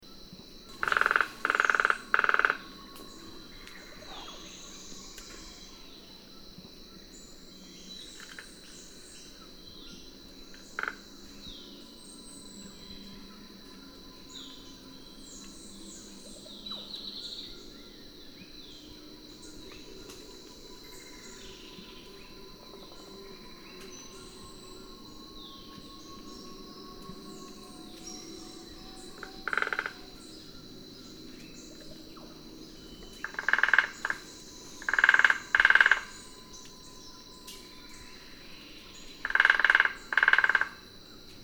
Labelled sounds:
Rufous-breasted Piculet (Picumnus rufiventris)
- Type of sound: drumming
- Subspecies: rufiventris
- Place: Wildsumaco, 5km NW Guagua Sumaco, Napo, Ecuador
- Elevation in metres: 1300
- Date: 2011-01-27 07:30
- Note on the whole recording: spotaneous drum from a bird in a small patch of bamboo